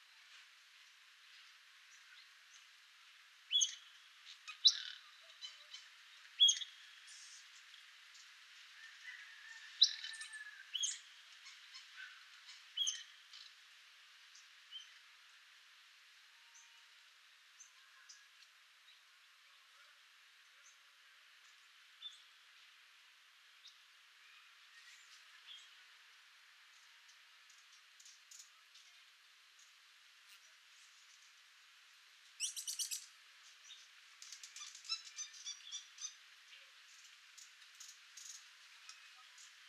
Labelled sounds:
Violet-crowned Hummingbird (Leucolia violiceps)
- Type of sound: call
- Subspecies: ellioti
- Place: Alamos, Sonora, Mexico
- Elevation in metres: 300
- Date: 2014-12-22 14:07
- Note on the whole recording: perched bird near feeders; several "warn off" calls to protect its feeder (after 1:14 and 1:42) (behaviorally the way an Anna's Hummingbird does); also a good series of the chanting single note that sounds like an Abert's Towhee when it is in the background (loudest after 1:37); bad urban noise, heavily filtered, several intervals shortened